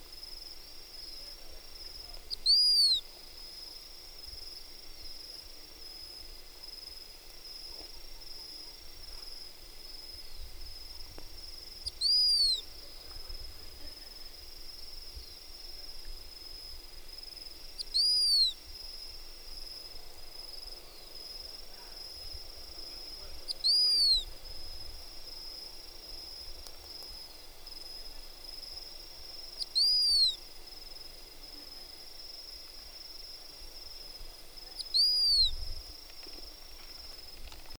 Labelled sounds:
White-tailed Nightjar (Hydropsalis cayennensis)
- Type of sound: song